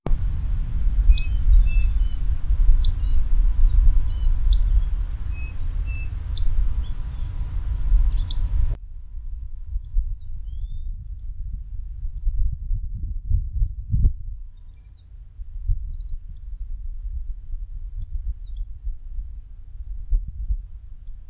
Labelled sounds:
Solitary Sandpiper (Tringa solitaria)
- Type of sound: song
- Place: Finca Bayano (La Jagua Marsh), Panama
- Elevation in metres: 0
- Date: 2018-01-12 12:31
- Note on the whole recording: Foraging and calling about 15 m from me. Two recordings merged a few seconds in. Lots of wind, so recording was noise-reduced and normalized